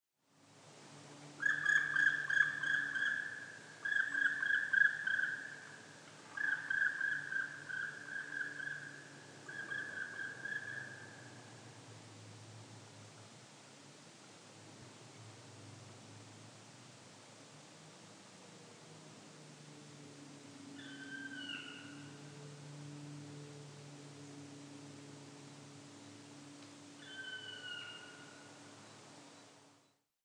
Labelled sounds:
Black Woodpecker (Dryocopus martius)
- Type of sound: call, flight call
- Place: Rötmyran, Östervåla area, Uppland, Sweden
- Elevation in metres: 80
- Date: 2014-03-11 06:35
- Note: Krruu-krruu flight call and drawn-out call after landing